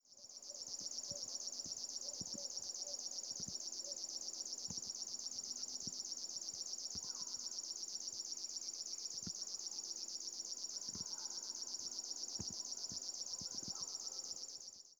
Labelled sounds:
River Warbler (Locustella fluviatilis)
- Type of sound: song
- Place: Gmina Klwów (near Ligęzów), przysuski, Mazowieckie, Poland
- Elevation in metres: 130
- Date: 2020-07-07 22:00